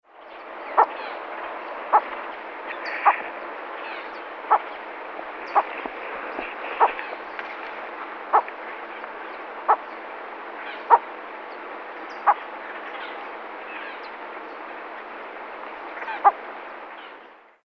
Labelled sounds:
White-throated Tapaculo (Scelorchilus albicollis)
- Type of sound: call
- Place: Cuesta Loprado, Region Metropolitana, Chile
- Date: 2002-10-02